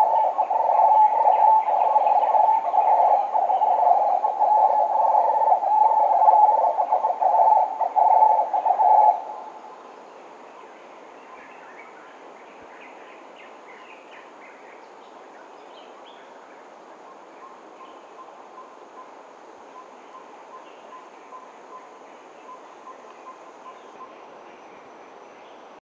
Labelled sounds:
Ross's Turaco (Tauraco rossae)
- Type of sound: song